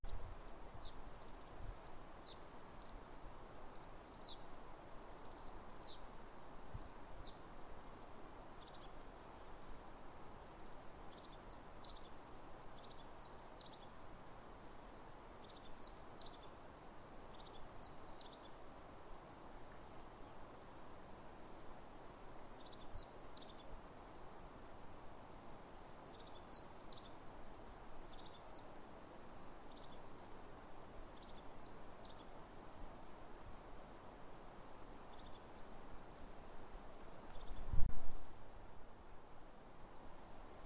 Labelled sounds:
European Crested Tit (Lophophanes cristatus)
- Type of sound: song
- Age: adult
- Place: Great Britain, Highland Council, Scotland, United Kingdom
- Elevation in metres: 10
- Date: 2022-02-13 09:30
- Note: Recorded using Tascam DR-07X